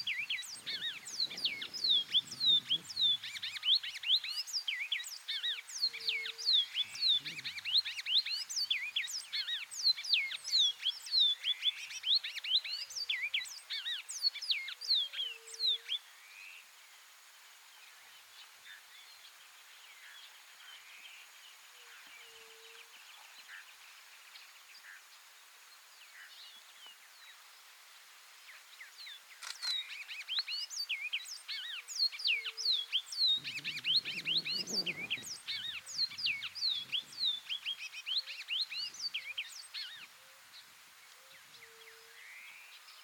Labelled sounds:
Great-billed Seed Finch (Sporophila maximiliani)
- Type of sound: song